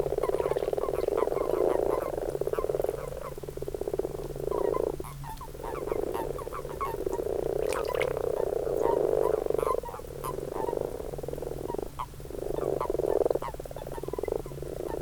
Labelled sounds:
Common Frog (Rana temporaria)
- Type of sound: advertisement call